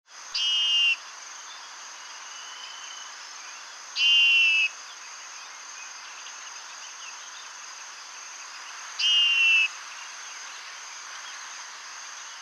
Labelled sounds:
Souza's Shrike (Lanius souzae)
- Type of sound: call
- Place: Jellis' Farm (Lazy J Ranch), Lusaka, Zambia
- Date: 2017-12-16 08:30
- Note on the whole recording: Cold and windy